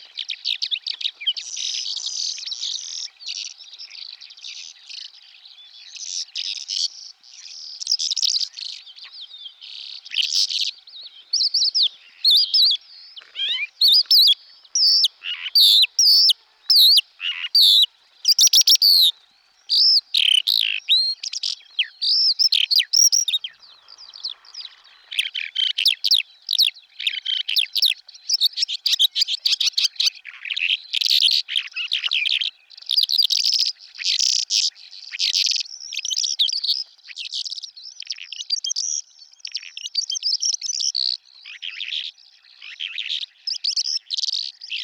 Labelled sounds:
Calandra Lark (Melanocorypha calandra)